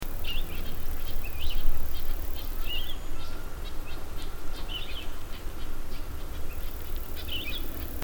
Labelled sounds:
Purple Finch (Haemorhous purpureus)
- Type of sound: call
- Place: Rocky Point Bird Observatory, Metchosin, Vancouver Island, BC, Canada
- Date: 2012-09-20 09:38